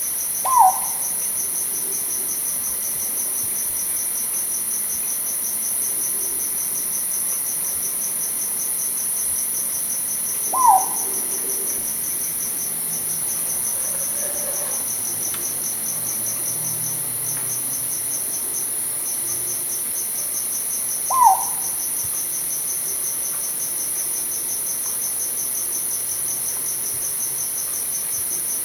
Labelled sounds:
Collared Scops Owl (Otus lettia)
- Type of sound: call